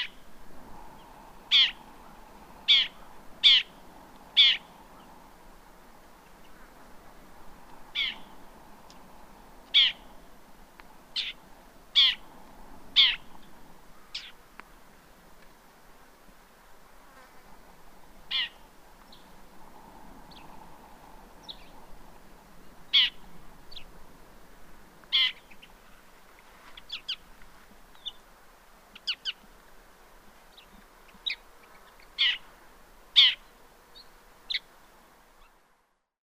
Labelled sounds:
Red-tailed Shrike (Lanius phoenicuroides)
- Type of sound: call